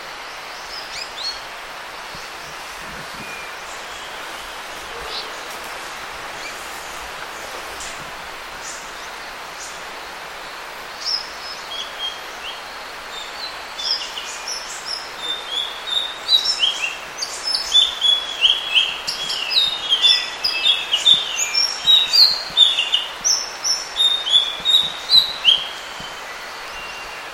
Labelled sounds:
Yellow-throated Leafbird (Chloropsis palawanensis)
- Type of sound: song
- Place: Iwahig, Palawan, Philippines
- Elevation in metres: 80
- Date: 2015-01-28 09:30